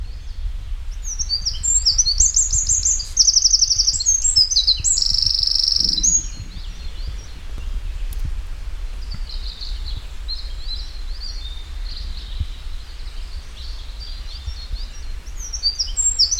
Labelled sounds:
Eurasian Wren (Troglodytes troglodytes)
- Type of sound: song
- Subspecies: koenigi
- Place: Monte Limbara, Olbia Tempio, Sardinia, Italy
- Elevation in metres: 1100
- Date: 2010-06-04 8:00